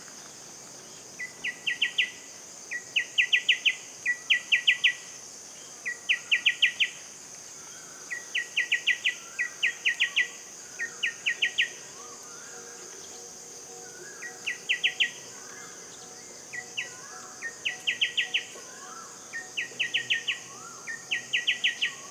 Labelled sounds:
Pin-striped Tit-Babbler (Mixornis gularis)
- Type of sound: song
- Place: Huay Tueng Tao, Chiang Mai, Thailand
- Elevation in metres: 360
- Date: 2018-04-18 11:43